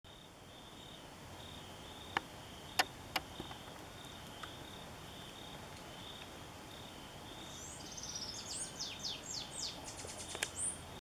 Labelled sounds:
Yellow-headed Brushfinch (Atlapetes flaviceps)
- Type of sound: song
- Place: DMI Agualinda, Apia, Risaralda, Colombia
- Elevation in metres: 2200
- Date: 2013-04-07 17:00